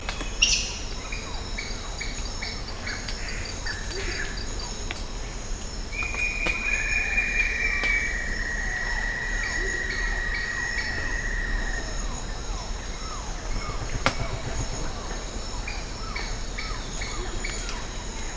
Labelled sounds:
White-necked Puffbird (Notharchus hyperrhynchus)
- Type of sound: ? call
- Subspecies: paraensis
- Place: Brazil Paragominas, PA, Brazil, Bacia
- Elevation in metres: 358
- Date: 2011-05-27 06:15